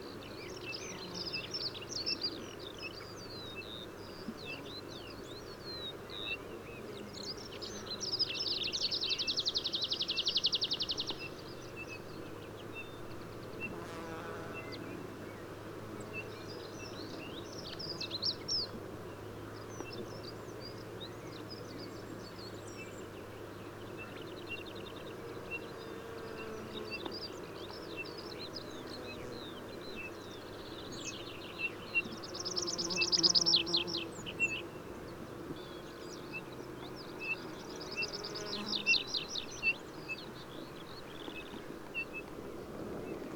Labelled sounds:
Tree Pipit (Anthus trivialis)
- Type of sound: song